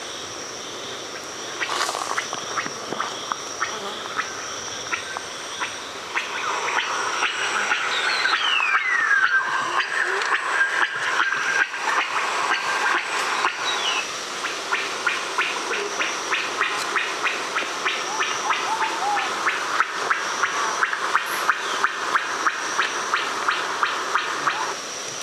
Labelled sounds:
Black Curassow (Crax alector)
- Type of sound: subsong
- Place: Roura, Roche Tablon, French Guiana
- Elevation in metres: 40
- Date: 2022-11-01 10:00